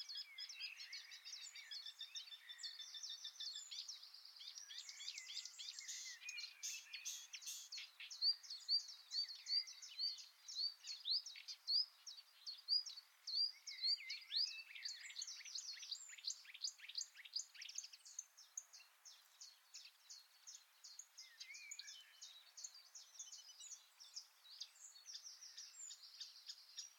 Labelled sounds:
Marsh Warbler (Acrocephalus palustris)
- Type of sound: song